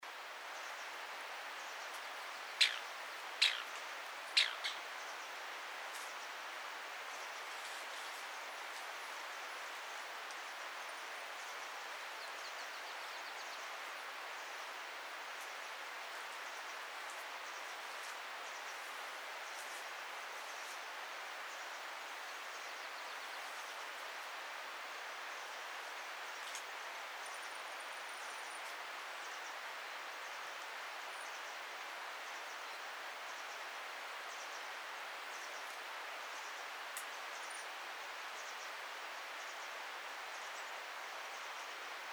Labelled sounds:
Rufous-crowned Tody-Flycatcher (Poecilotriccus ruficeps)
- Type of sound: call, song
- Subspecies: peruvianus
- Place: Huancabamba, Piura, Peru
- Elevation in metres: 2300
- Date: 2014-06-12 09:00
- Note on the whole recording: Response to playback from one of a pair (same as on XC183732) foraging about 1-2m up in second growth scrub along edge of road